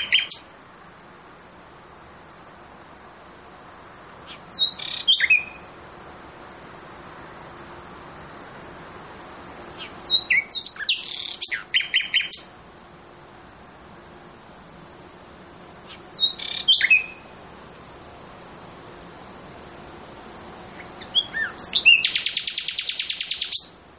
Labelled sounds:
Common Nightingale (Luscinia megarhynchos)
- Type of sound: song